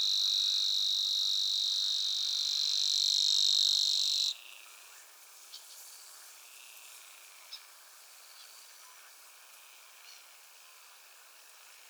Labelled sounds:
Savi's Warbler (Locustella luscinioides)
- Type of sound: song